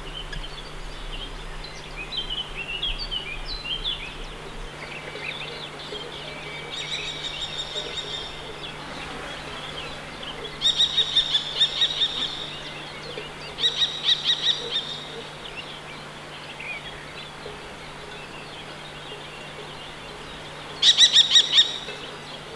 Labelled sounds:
Common Kestrel (Falco tinnunculus)